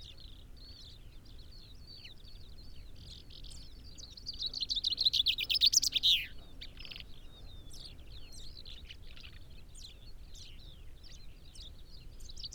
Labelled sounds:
Common Chaffinch (Fringilla coelebs)